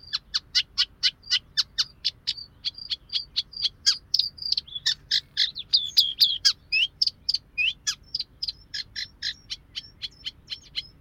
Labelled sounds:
Eurasian Reed Warbler (Acrocephalus scirpaceus)
- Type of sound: song